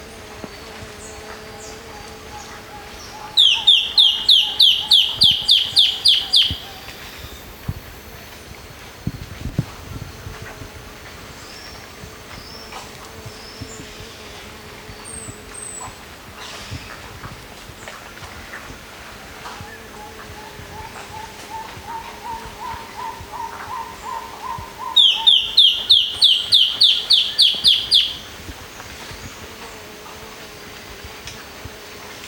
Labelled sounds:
Bare-crowned Antbird (Gymnocichla nudiceps)
- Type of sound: song
- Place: Quebrada Tigre, Panama
- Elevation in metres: 60
- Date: 2022-02-27 09:20